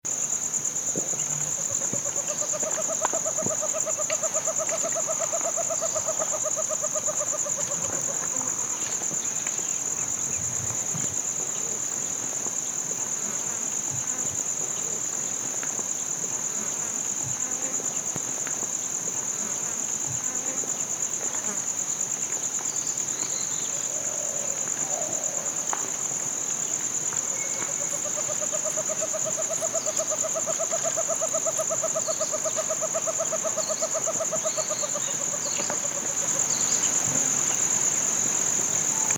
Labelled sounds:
Forest Owlet (Athene blewitti)
- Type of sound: song
- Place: Melghat Tiger Reserve, Maharashtra, India
- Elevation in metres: 650
- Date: 2013-01-31 16:00